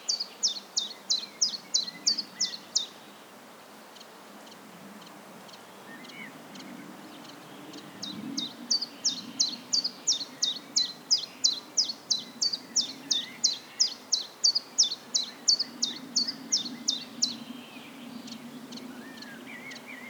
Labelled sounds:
Common Chiffchaff (Phylloscopus collybita)
- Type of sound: song